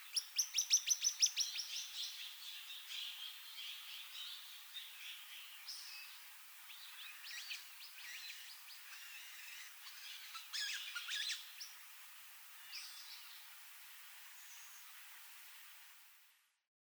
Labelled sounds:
Sulphur-bellied Flycatcher (Myiodynastes luteiventris)
- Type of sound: song